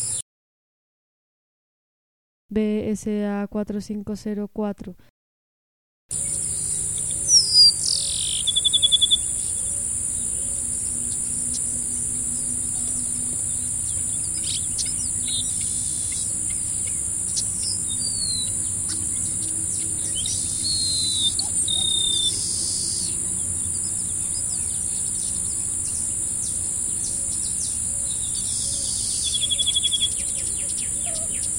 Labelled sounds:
Yellow-hooded Blackbird (Chrysomus icterocephalus)